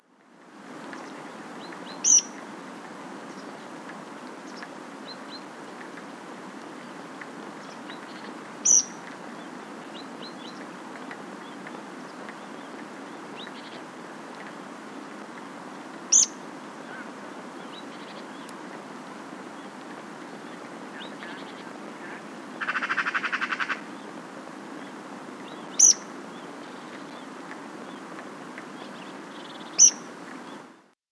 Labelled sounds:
Water Pipit (Anthus spinoletta)
- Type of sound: call
- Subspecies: coutellii
- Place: Siyazan, Azerbaijan
- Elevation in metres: -30
- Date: 2017-10-17 16:00